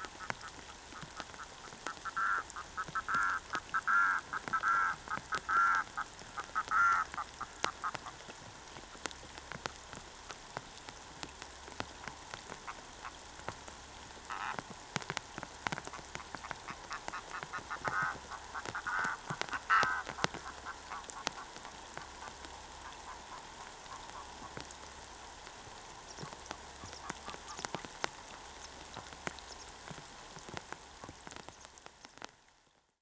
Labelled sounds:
Red-throated Loon (Gavia stellata)
- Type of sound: flight call